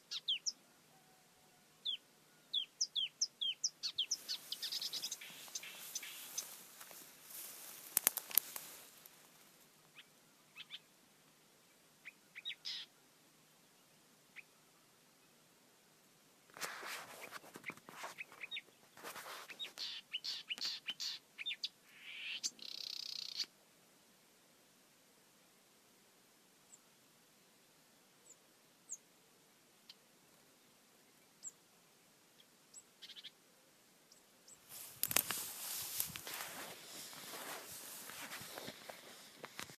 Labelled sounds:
Marsh Warbler (Acrocephalus palustris)
- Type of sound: song